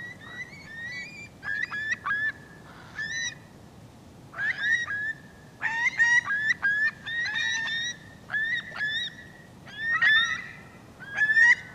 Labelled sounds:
Eurasian Curlew (Numenius arquata)
- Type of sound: nocturnal flight call